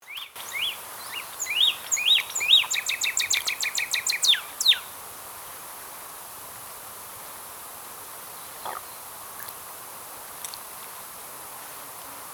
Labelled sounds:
Northern Cardinal (Cardinalis cardinalis)
- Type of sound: song
- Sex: female
- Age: adult
- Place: Waterman Creek, Yavapai County, Arizona, United States
- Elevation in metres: 1000
- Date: 2022-04-18 10:00
- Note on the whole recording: about 10m away in cottonwood dominated riparian. COuntersinging with another individual, possibly another female